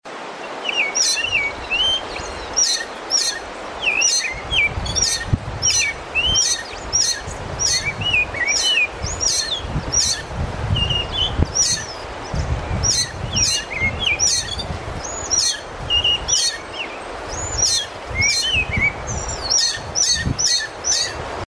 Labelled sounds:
Great Thrush (Turdus fuscater)
- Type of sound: call, song
- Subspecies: quindio
- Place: Parque Nacional Cayambe Coca - Laguna San Marcos, Ecuador
- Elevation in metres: 3400
- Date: 2012-08-14 06:10